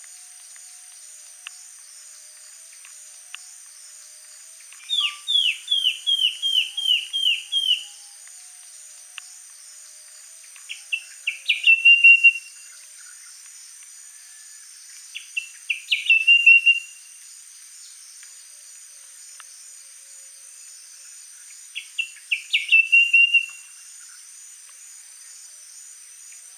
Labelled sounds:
Puvel's Illadopsis (Illadopsis puveli)
- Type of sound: call
- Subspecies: puveli
- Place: Kakum National Park, Ghana
- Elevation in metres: 200
- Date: 2018-04-30 07:00
- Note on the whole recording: Single individual calling from tree perch, about 7 meters above ground. High pass filter used modestly to reduce sound of nearby radio music